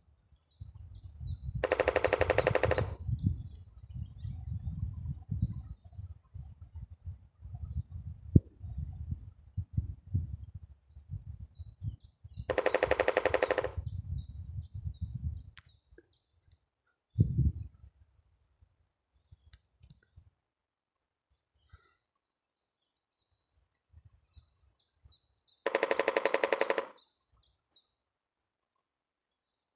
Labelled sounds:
Eurasian Three-toed Woodpecker (Picoides tridactylus)
- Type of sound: drumming